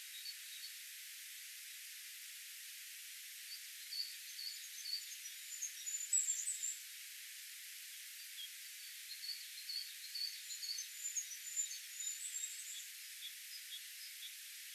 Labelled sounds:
Goldcrest (Regulus regulus)
- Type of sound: song